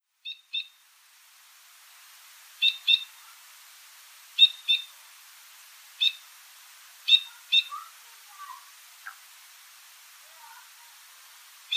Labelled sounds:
Two-barred Crossbill (Loxia leucoptera)
- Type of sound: call, flight call
- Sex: male
- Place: Træna, Norway
- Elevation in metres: 0
- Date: 2017-09-14 09:00